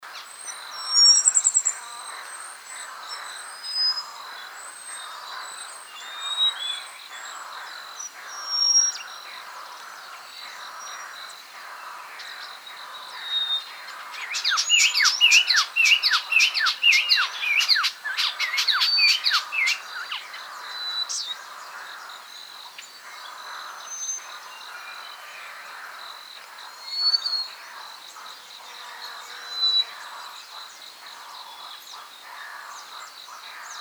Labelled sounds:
Rufous-headed Tailorbird (Phyllergates heterolaemus)
- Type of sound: call, song
- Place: New Bataan, Compostela Valley, Davao Region, Philippines
- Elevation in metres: 1100
- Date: 2020-02-15 05:33